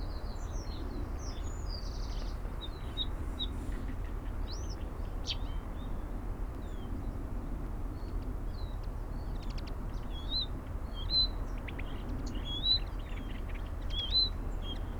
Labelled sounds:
Blyth's Reed Warbler (Acrocephalus dumetorum)
- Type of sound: song